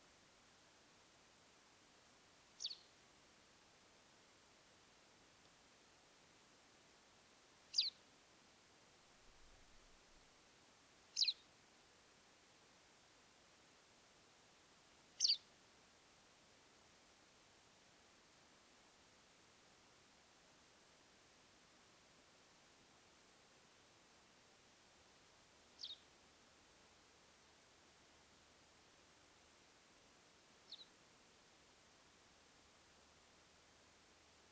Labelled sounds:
Tawny Pipit (Anthus campestris)
- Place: Arrondissement de Château-Gontier (near Renazé), Mayenne, Pays de la Loire, France
- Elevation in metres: 90
- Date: 2022-09-12 06:30